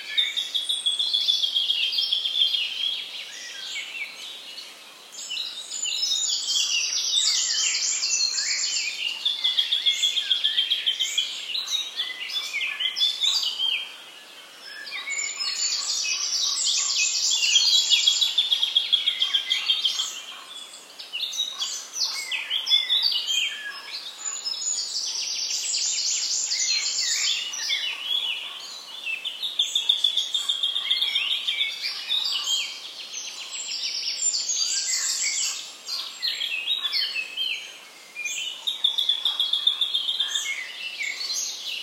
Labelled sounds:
Eurasian Blackcap (Sylvia atricapilla)